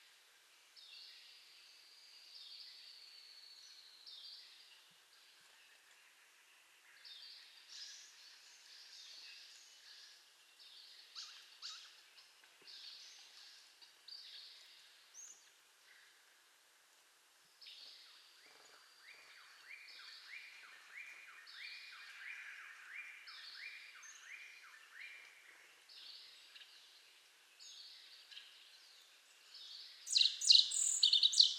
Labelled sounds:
Rusty Sparrow (Aimophila rufescens)
- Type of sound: song